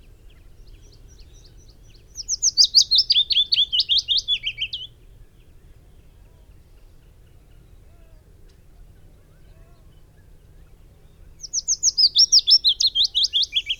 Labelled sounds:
Willow Warbler (Phylloscopus trochilus)
- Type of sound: song